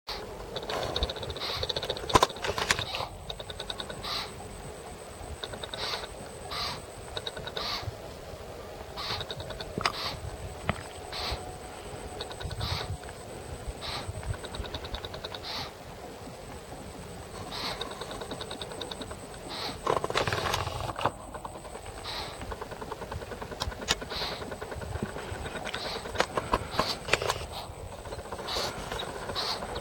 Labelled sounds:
Common Snipe (Gallinago gallinago)
- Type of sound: alarm call
- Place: Pandharpur, Maharashtra, India
- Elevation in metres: 460
- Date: 2013-02-12 04:30
- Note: At pandharpur habitat was flat mud flat with paddy field